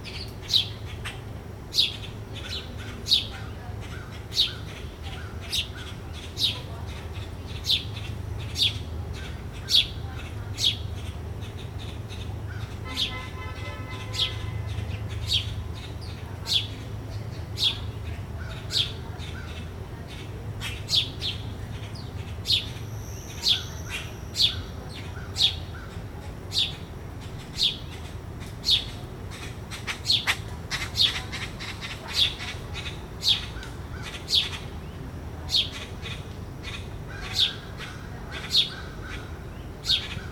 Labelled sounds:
House Sparrow (Passer domesticus)
- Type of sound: call